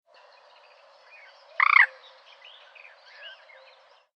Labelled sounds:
Common Moorhen (Gallinula chloropus)
- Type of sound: call
- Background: (Achtergrond: Koekoek)
- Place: Scheldevallei, Semmerzake, Oost-Vlaanderen, Belgium
- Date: 2007-04-30 10:55